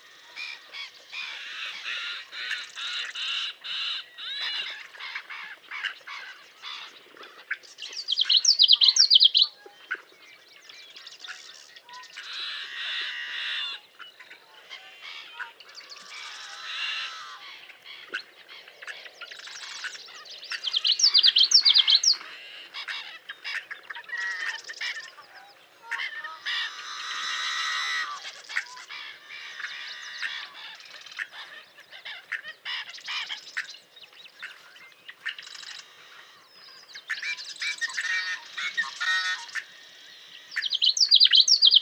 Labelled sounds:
Common Yellowthroat (Geothlypis trichas)
- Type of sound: song